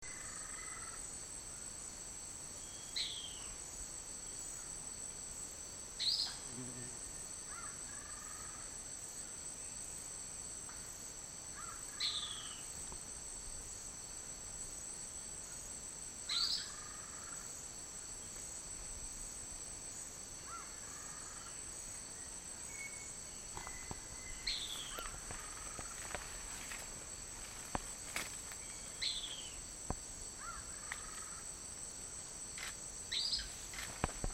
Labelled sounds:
Black-billed Flycatcher (Aphanotriccus audax)
- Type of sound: call, song
- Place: Darién Province, Panama
- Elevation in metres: 500
- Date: 2019-12-12 04:00